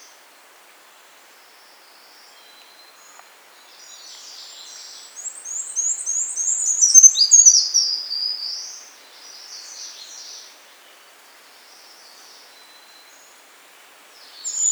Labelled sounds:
Brown Creeper (Certhia americana)
- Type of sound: song